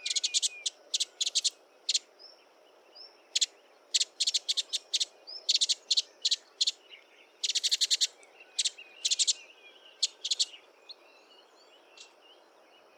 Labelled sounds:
Vinous-throated Parrotbill (Sinosuthora webbiana)
- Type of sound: call